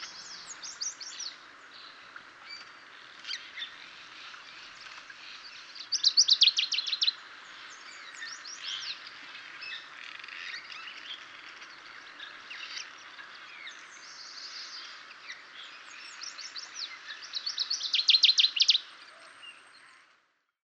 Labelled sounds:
Northern Waterthrush (Parkesia noveboracensis)
- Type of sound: song